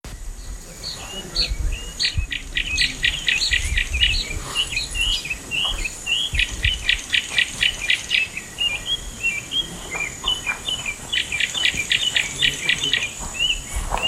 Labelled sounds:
African Thrush (Turdus pelios)
- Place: Bakoumba, Lekoko, Haut-Ogooue, Gabon
- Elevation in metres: 600
- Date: 2021-08-12 07:45